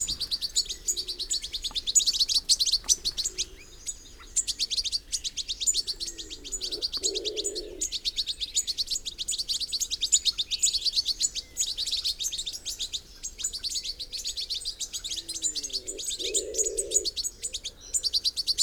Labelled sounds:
European Goldfinch (Carduelis carduelis)
- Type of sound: call
- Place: Ryedale District (near West Lutton), North Yorkshire, England, United Kingdom
- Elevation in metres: 100
- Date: 2016-06-25 07:22
- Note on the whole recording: Goldfinch calls ... not filtered ... parabolic ... background noise ... adults feeding fledglings